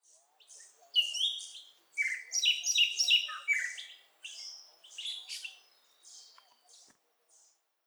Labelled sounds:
Lesser Racket-tailed Drongo (Dicrurus remifer)
- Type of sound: song
- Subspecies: tectirostris
- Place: Phou Phanang (Tun Wealth), Vientiane Prefecture, Laos
- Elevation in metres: 180
- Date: 2020-10-25 07:00
- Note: Seen only briefly; distinction from Greater Racket-tailed Drongo based on comparison with other recordings